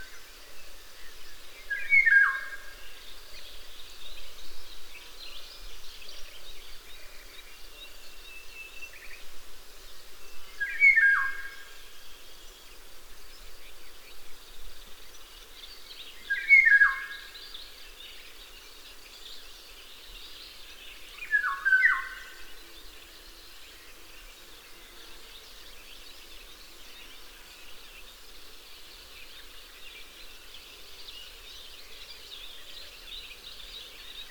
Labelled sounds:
Eurasian Golden Oriole (Oriolus oriolus)
- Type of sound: song
- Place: Conqueyrac, Gard, Languedoc-Roussillon Midi-Pyrénées, France
- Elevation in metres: 120
- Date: 2013-05-25 15:00
- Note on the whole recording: Tascam DR05 et Parabole Telinga mono - Normalized with Audacity. Barrage de Ceyrac 30 le 25 mai 2013. Background at the end Sylvia atricapilla